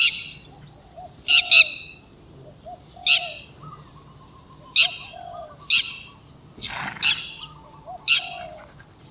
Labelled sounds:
Red-wattled Lapwing (Vanellus indicus)
- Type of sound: alarm call
- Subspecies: atronuchalis
- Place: Kinta (near Ipoh), Negeri Perak, Malaysia
- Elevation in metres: 60
- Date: 2019-03-19 09:50
- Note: A pair of horses were feeding on grass in a paddock and I was watching some Mynas using them to get at the prey stirred up. I spotted one horse straying near a pair of Red-wattled Lapwings (Vanellus indicus atronuchalis) that were nesting on the ground (their nesting spot for many years). The horse fed all around the bird but did not disturb the nesting bird. The nesting Lapwing was very tolerant and stayed on the nest watching intently and protecting the eggs. The horse then decided to have a ‘rub-down’ on the grass. Unfortunately the long tail brushed against the nesting site. The Lapwing parent immediately got up and ‘screamed’ at the horse making a threatening posture. These were very loud, discrete calls that I have never heard before (not in literature). The horse responded quickly by getting up and moving away. Throughout the episode, the Lapwing did not move from the nest site and stayed to protect eggs. The partner was watching vigilantly but did not interfere. Note that these horses are released into this paddock on a daily basis. I am sure the birds (resident there) and horses know each other well and the intrusion on the nest was accidental. An edited recording of the second half of the calls is available here. The sonogram and waveform show that the calls are layered at multiple frequencies up to 16-17 kHz and have a ‘tower’ structure followed by a ‘drag’ component. There is no order or sequence to the calls. They were the ‘screams’ of a distressed parent protecting their nest